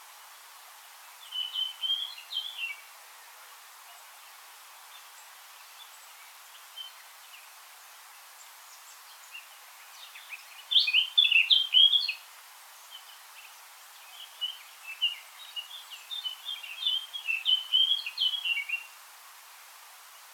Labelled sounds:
Eurasian Blackcap (Sylvia atricapilla)
- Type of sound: song